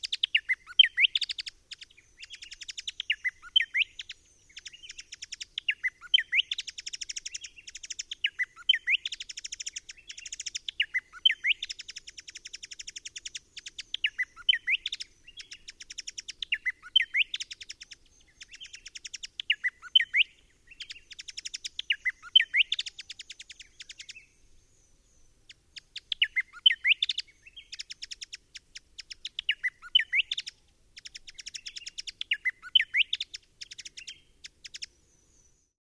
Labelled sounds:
Archbold's Newtonia (Newtonia archboldi)
- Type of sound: song